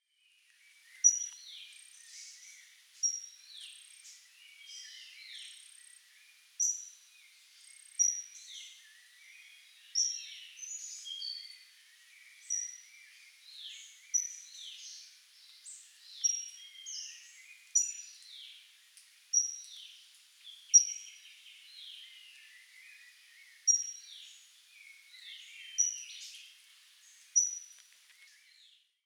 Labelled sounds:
Pale-legged Leaf Warbler (Phylloscopus tenellipes)
- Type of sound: call
- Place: Phou Phanang (SW slope), Vientiane Prefecture, Laos
- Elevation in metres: 300
- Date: 2021-10-31 08:00
- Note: Same as XC686156